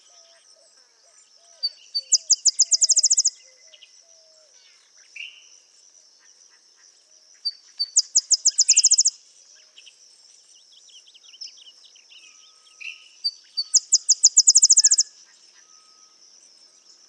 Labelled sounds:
Rufous-winged Sparrow (Peucaea carpalis)
- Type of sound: song